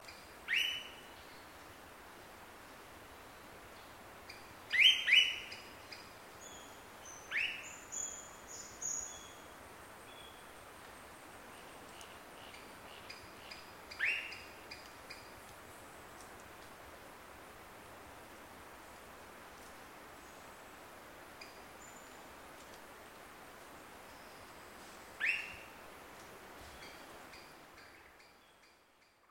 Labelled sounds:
Blue-backed Manakin (Chiroxiphia pareola)
- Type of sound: call
- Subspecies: pareola
- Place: Sentier Rorota, Remire-Montjoly, Cayenne, French Guiana
- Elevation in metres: 100
- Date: 2017-08-28 12:30